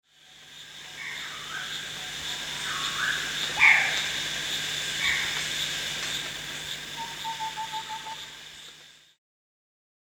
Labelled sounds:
Bornean Banded Pitta (Hydrornis schwaneri)
- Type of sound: call
- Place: Danum Valley, Sabah, Borneo, Malaysia
- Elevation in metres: 240